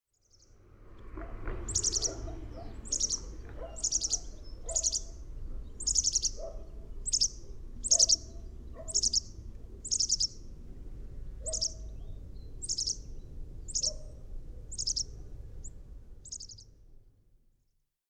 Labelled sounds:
European Serin (Serinus serinus)
- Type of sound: flight call
- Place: El Garraf (near Sitges), Barcelona, Catalunya, Spain
- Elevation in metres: 340
- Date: 2020-02-01 13:00